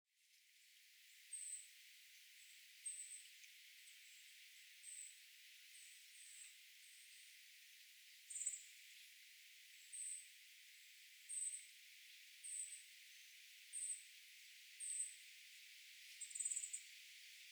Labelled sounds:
Ferruginous Flycatcher (Muscicapa ferruginea)
- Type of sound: call
- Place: Wu Wei Temple, Dali, Yunnan, China
- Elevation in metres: 2300
- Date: 2021-07-19 14:30